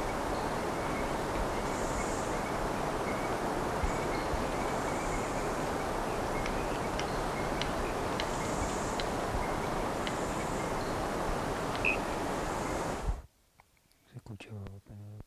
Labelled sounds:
Black-billed Mountain Toucan (Andigena nigrirostris)
- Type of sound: non vocal